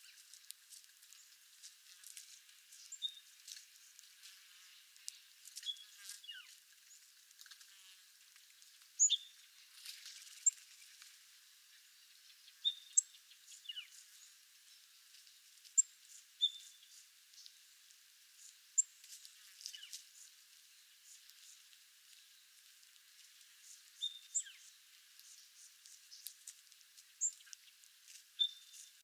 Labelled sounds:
Abert's Towhee (Melozone aberti)
- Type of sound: call